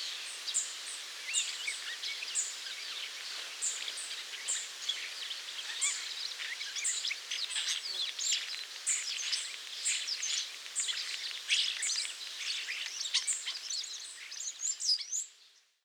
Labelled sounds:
Hawfinch (Coccothraustes coccothraustes)
- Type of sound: call